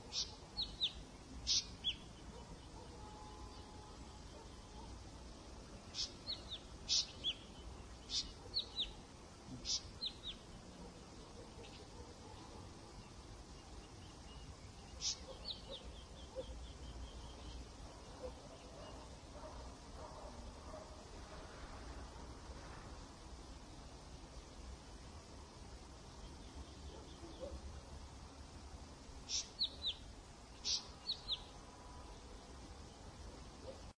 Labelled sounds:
Ashy Drongo (Dicrurus leucophaeus)
- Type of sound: call